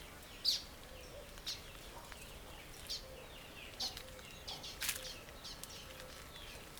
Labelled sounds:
Common Waxbill (Estrilda astrild)
- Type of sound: call, song
- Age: adult
- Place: Reserva do Setor Sítio de Recreio Caraíbas-Goiânia, Goiás, Brazil
- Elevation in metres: 750
- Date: 2022-11-25 15:27
- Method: in the hand